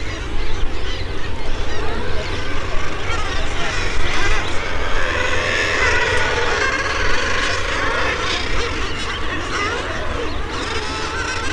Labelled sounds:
Common Murre (Uria aalge)
- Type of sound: call